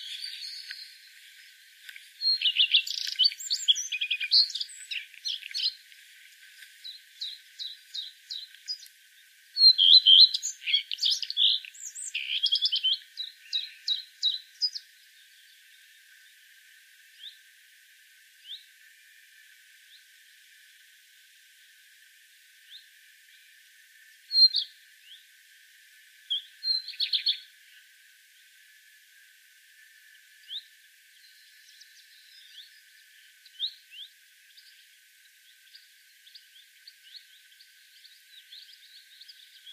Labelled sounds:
Common Redstart (Phoenicurus phoenicurus)